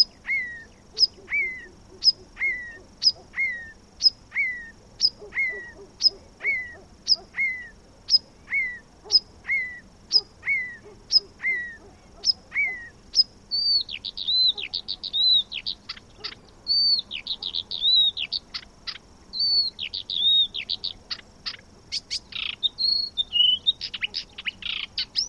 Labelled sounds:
Blyth's Reed Warbler (Acrocephalus dumetorum)
- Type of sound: song